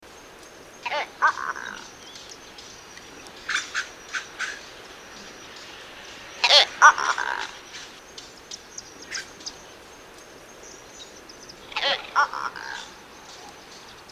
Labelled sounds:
Yellow-throated Sandgrouse (Pterocles gutturalis)
- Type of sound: call
- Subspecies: saturatior
- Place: Gibe Gorge, Ethiopia
- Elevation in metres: 1600
- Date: 2015-01-12 07:15
- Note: calls from one of a pair of birds flying over a large river